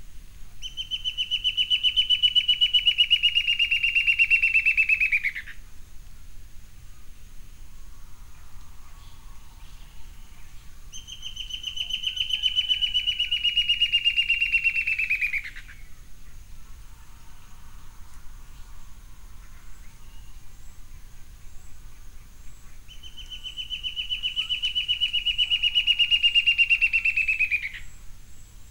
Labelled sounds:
White-browed Antbird (Myrmoborus leucophrys)
- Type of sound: song